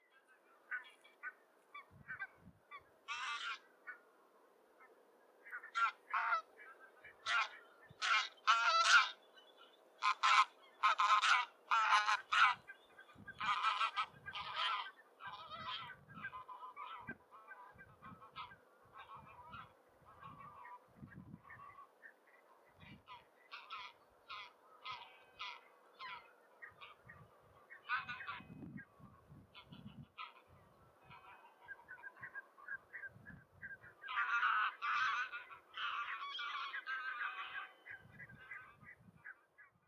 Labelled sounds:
Greylag Goose (Anser anser)
- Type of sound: flight call
- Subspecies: anser
- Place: Prosperpolder, Oost-Vlaanderen, Belgium
- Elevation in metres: 0
- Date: 2021-11-25 09:45
- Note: Small flock in flight